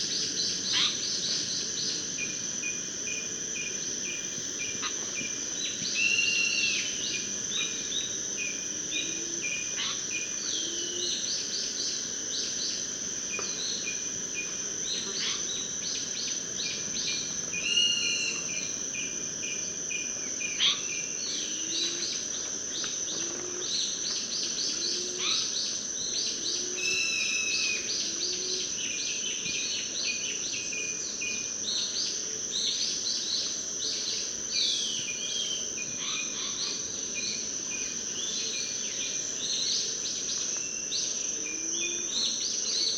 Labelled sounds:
Japanese Paradise Flycatcher (Terpsiphone atrocaudata)
- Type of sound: call
- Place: Orchid Island, Taiwan
- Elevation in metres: 60
- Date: 2020-04-21 07:00